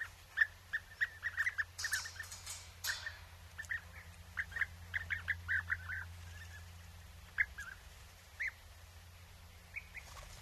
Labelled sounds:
European Bee-eater (Merops apiaster)